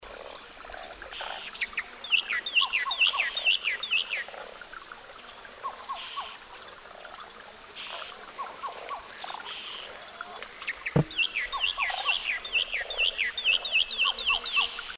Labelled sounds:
Madagascar Swamp Warbler (Acrocephalus newtoni)
- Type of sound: song
- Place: Mananara Lodge, Anjozorobe, Madagascar
- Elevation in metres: 1300
- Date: 2013-12-15 09:30